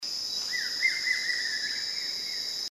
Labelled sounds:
Amazonian Barred Woodcreeper (Dendrocolaptes certhia)
- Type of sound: song
- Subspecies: certhia
- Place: Almeirim/Pará, Brazil
- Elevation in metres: 80
- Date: 2011-08-26 06:00